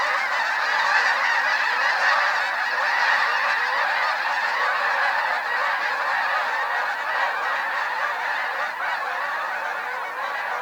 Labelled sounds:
Snow Goose (Anser caerulescens)
- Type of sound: call